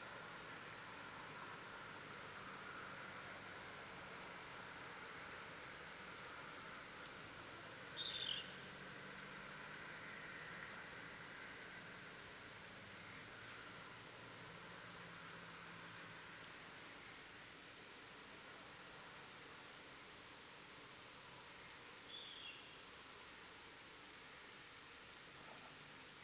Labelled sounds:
Water Rail (Rallus aquaticus)
- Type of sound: nocturnal flight call